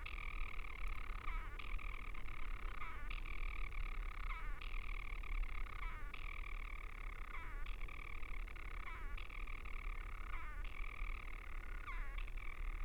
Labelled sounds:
European Storm Petrel (Hydrobates pelagicus)
- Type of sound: song